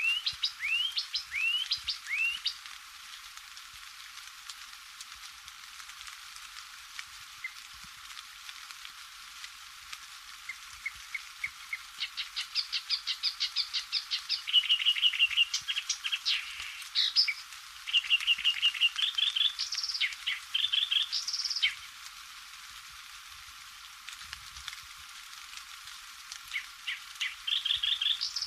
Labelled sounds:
Marsh Warbler (Acrocephalus palustris)
- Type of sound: song